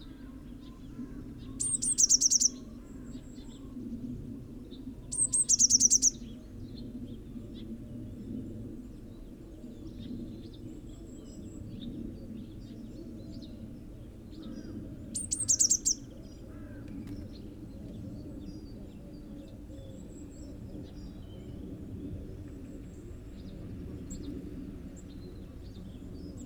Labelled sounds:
Eurasian Blue Tit (Cyanistes caeruleus)